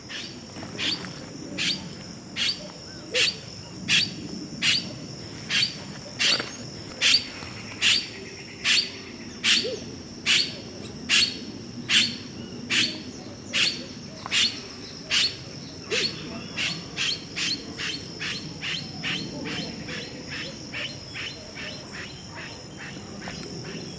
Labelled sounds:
Blue-headed Parrot (Pionus menstruus)
- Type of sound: call
- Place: Turiamo Road, PN Henri Pittier, Aragua, Venezuela
- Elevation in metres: 150